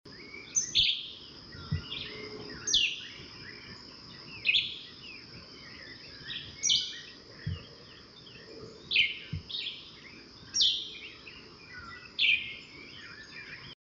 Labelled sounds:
Yellow-green Vireo (Vireo flavoviridis)
- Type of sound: song
- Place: Monterrey, Nuevo León, Mexico
- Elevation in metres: 750
- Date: 2007-07-14 12:30